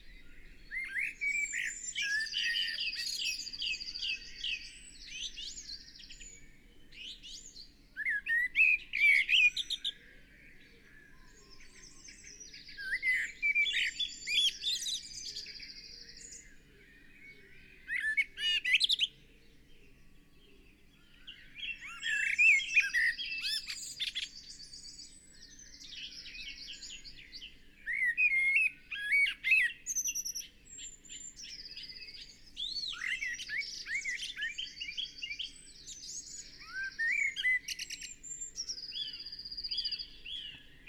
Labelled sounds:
Common Blackbird (Turdus merula)
- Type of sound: song
- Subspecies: merula
- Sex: male
- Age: adult
- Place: Ryedale District (near Helperthorpe), North Yorkshire, England, United Kingdom
- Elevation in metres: 80
- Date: 2023-04-08 05:46